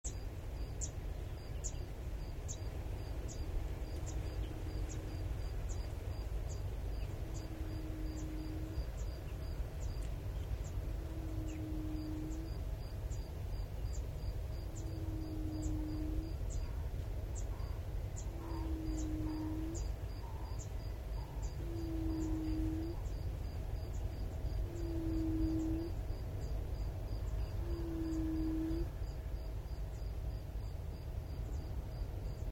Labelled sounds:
Common Buttonquail (Turnix sylvaticus)
- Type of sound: song
- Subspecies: sylvaticus
- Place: sidi moussa-oualidia, el jadida, marruecos, Morocco
- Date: 2017-06-23